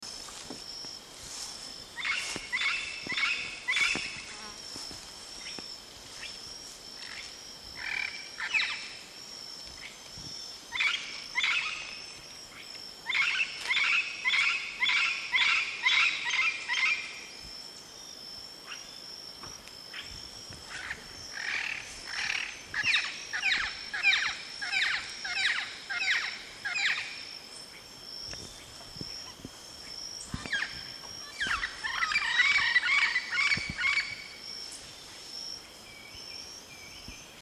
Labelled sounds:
Orange-winged Amazon (Amazona amazonica)
- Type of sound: song
- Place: Linhares, Espirito Santo, Brazil
- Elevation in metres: 50
- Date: 2013-02-03 08:00